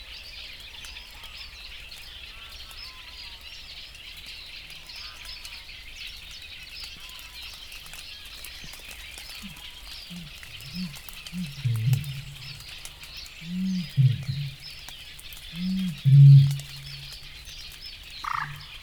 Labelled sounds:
Eurasian Bittern (Botaurus stellaris)
- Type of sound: song